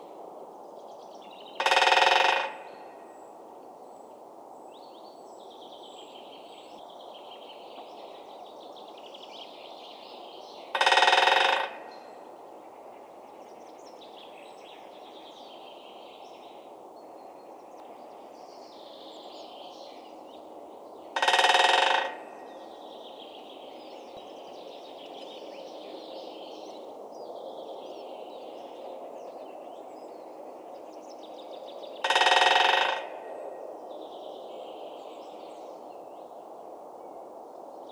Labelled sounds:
Great Spotted Woodpecker (Dendrocopos major)
- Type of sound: drumming
- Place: Stora Tuvan, Umeå, Västerbottens län, Sweden
- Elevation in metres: 0
- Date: 2017-04-18 08:00
- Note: Drumming on ironed pole top